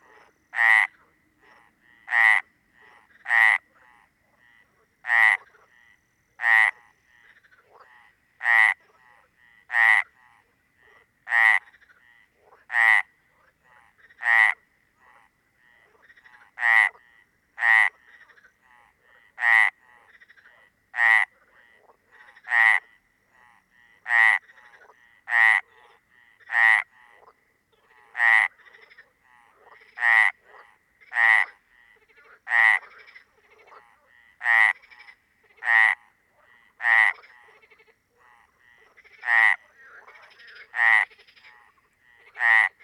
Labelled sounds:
Mediterranean Tree Frog (Hyla meridionalis)
- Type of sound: advertisement call